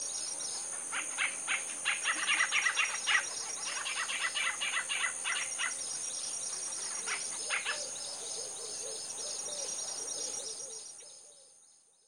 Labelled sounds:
Simple Greenbul (Chlorocichla simplex)
- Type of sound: song
- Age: adult
- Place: Boléko, Lope, Ogooué-Ivindo, Gabon
- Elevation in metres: 120
- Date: 2022-10-26 08:30
- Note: in Lopé village